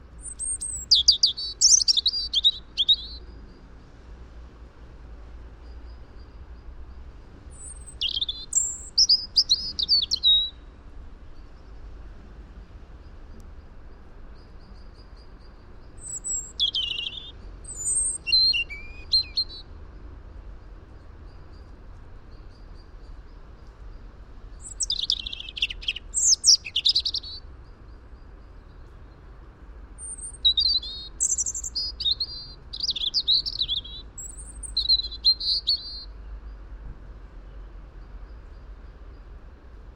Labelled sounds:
European Robin (Erithacus rubecula)
- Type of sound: song
- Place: F44 - LA-CHAPELLE-SUR-ERDRE, center, France
- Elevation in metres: 30
- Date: 2016-01-05 08:00
- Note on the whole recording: wildtronics. Still dark, Probably mimicry of Turdus merula and some tit, like great or blue